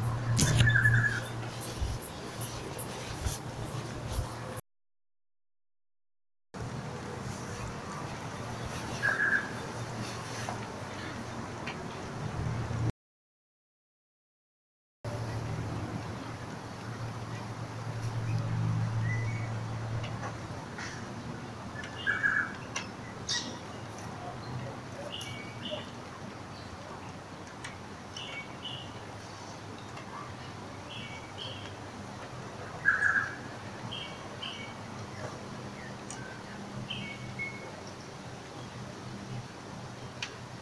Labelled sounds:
Olive-backed Oriole (Oriolus sagittatus)